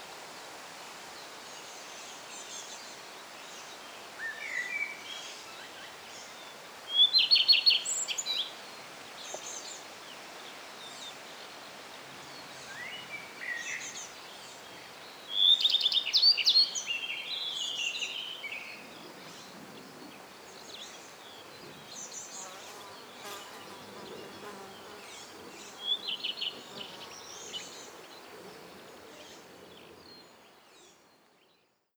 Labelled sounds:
Common Redstart (Phoenicurus phoenicurus)
- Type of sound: song